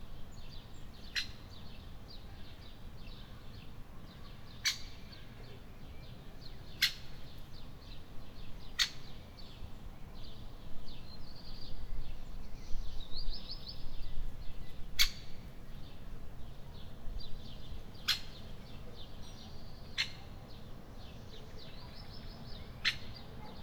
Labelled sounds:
Great Spotted Woodpecker (Dendrocopos major)
- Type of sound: call
- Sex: female
- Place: Spreewaldplatz (Berlin) (near Berlin), Berlin, Germany
- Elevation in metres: 40
- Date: 2018-06-20 11:00